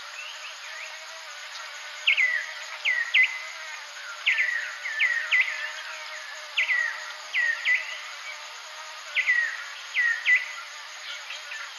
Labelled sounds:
African Emerald Cuckoo (Chrysococcyx cupreus)
- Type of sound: dawn song, song
- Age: adult
- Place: Ruaha Hilltop Lodge, Iringa Region, Tanzania
- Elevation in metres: 1000
- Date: 2018-12-31 06:00
- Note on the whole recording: Overnight recording Zoom H6 and EM-172. Thanks to Thibaut Chansac for solving this for me!